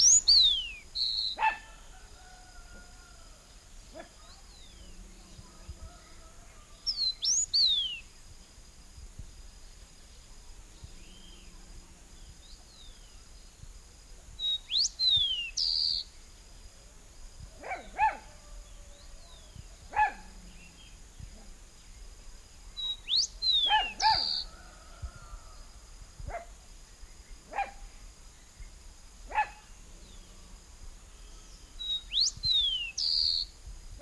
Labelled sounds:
Rufous-collared Sparrow (Zonotrichia capensis)
- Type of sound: song
- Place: Suaita, Santander, Colombia
- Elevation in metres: 1400
- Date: 2003-04-08 9:40